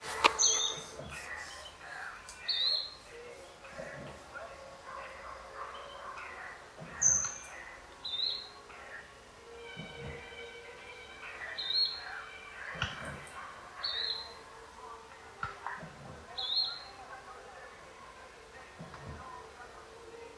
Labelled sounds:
Yellow-bellied Flycatcher (Empidonax flaviventris)
- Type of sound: call
- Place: Xalapa-Enríquez, Xalapa, Veracruz, Mexico
- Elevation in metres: 1400
- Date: 2023-05-20 11:00
- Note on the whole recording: A bird moving middle heigth in the trees and tall bushes